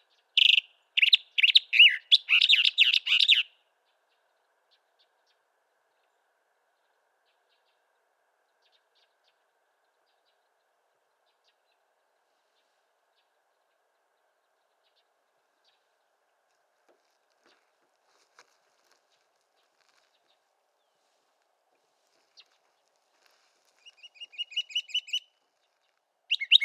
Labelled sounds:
Northern Mockingbird (Mimus polyglottos)